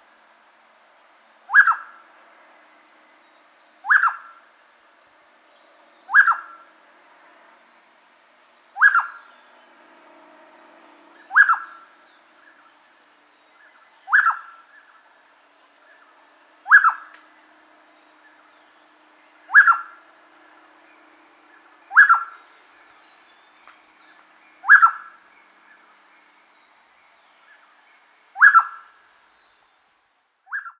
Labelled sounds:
Black-necklaced Scimitar Babbler (Erythrogenys erythrocnemis)
- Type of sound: song